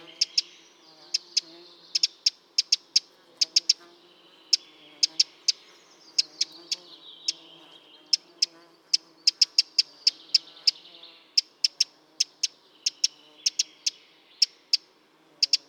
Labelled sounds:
Eurasian Wren (Troglodytes troglodytes)
- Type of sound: alarm call